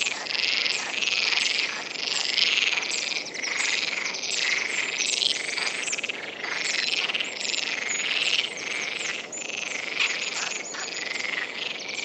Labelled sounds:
Iberian Green Frog (Pelophylax perezi)